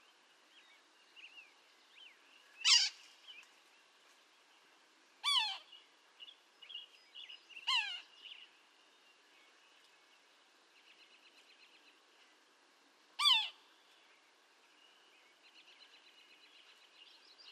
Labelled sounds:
Red-naped Sapsucker (Sphyrapicus nuchalis)
- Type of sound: call